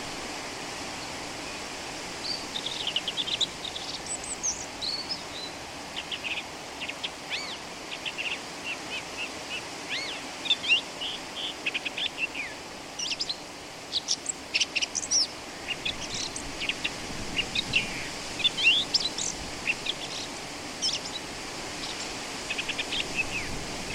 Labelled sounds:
Red-backed Shrike (Lanius collurio)